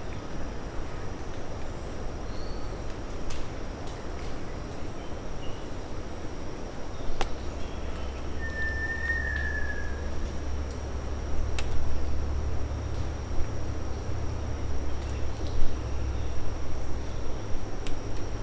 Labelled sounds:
Little Tinamou (Crypturellus soui)
- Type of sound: song